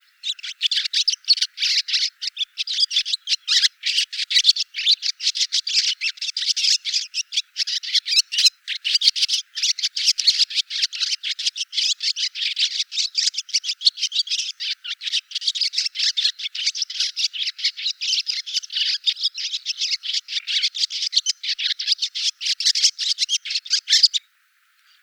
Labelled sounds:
Barn Swallow (Hirundo rustica)
- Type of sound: song
- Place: Diaccia Botrona marsh, Castiglione della Pescaia, Italy
- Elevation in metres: 0
- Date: 2013-06-19 09:30